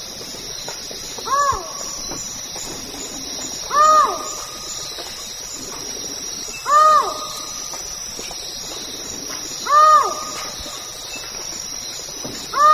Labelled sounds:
Collared Forest Falcon (Micrastur semitorquatus)